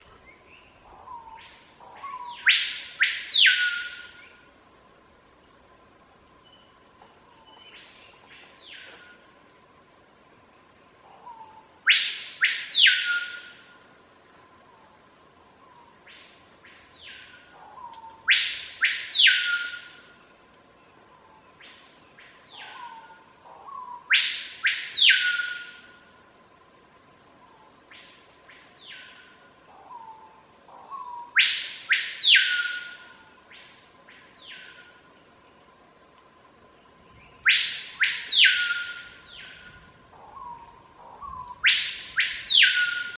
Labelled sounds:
Screaming Piha (Lipaugus vociferans)
- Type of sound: song
- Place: Finca San Carlos, Vereda Peneya, Puerto Asís, Putumayo, Colombia
- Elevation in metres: 280
- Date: 2018-06-13 09:00